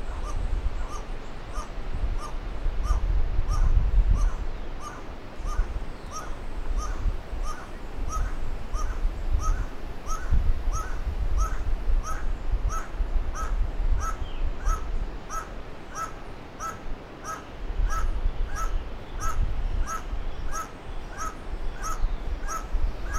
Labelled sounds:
Crimson-rumped Toucanet (Aulacorhynchus haematopygus)
- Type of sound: duet